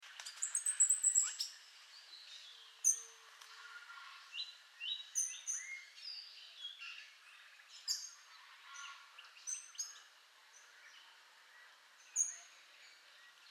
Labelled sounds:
Cinnamon-bellied Saltator (Saltator grandis)
- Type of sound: call, duet, song
- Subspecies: vigorsii
- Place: Copala, Concordia, Sinaloa, Mexico
- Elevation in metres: 500
- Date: 2019-04-22 11:11
- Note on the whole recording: starts with a high-pitched chatter, then many high notes, eventually an un-patterned 'duet' of male song and female chatter series after 1:26,then just male song winding down the recording